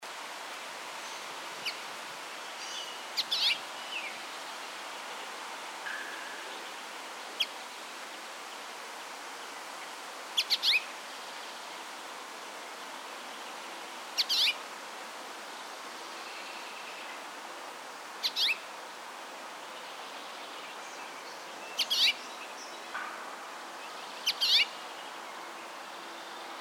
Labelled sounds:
House Finch (Haemorhous mexicanus)
- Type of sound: call, female song
- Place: W Lancaster, Lancaster Co., Pennsylvania, United States
- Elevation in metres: 130
- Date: 2012-05-10 07:10
- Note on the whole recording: Natural vocalization from a female bird perched 4m up on a wire in suburban neighborhood. As a male approached, she adopted a hunched posture with fluttering, hanging wings and cocked tail while giving a song (at 0:59. As far as I could tell, all on-mic sounds were coming from the female). The male mounted and copulated with the female very briefly (<1sec) twice, then sat beside her and flew off (flight notes audible as he did so at 1:26)